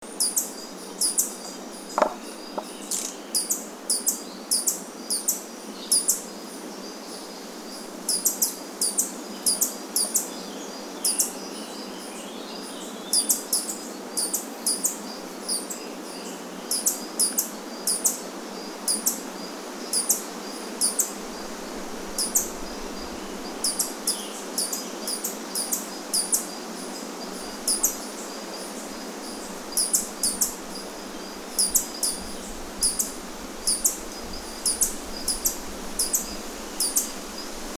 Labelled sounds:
Versicolored Emerald (Chrysuronia versicolor)
- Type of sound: song
- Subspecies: versicolor
- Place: São Miguel Arcanjo, São Paulo, Brazil
- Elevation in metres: 800
- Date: 2014-10-17 07:00
- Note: FCF01328 - Fonoteca Casa da Floresta